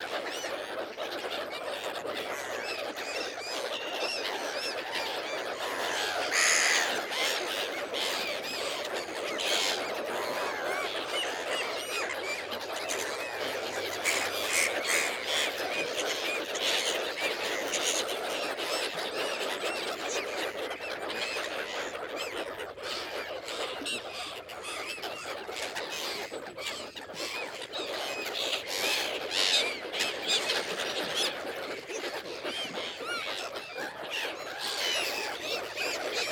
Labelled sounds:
Black-headed Gull (Chroicocephalus ridibundus)
- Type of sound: call
- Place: Boulmer, Northumberland, England, United Kingdom
- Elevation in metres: 0
- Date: 2013-01-09 12:30
- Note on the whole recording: feeding calls flock 100; very close, mic placed among birds on shoreline; unprocessed